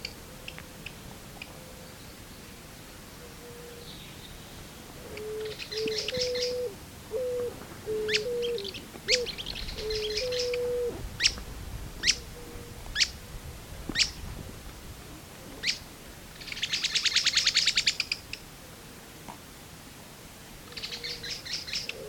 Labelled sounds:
Necklaced Spinetail (Synallaxis stictothorax)